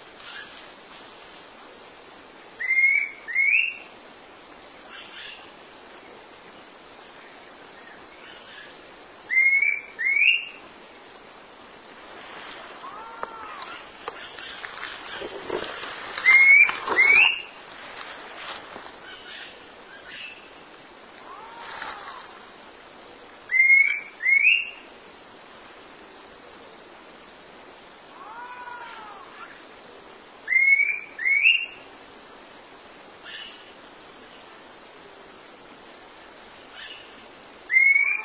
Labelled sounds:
Santa Marta Antpitta (Grallaria bangsi)
- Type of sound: song